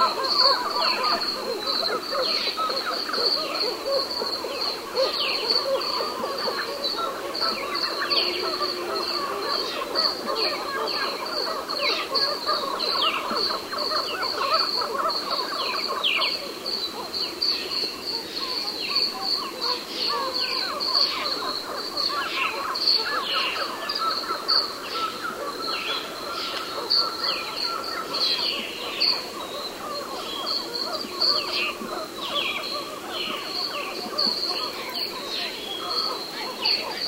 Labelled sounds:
Arabian Partridge (Alectoris melanocephala)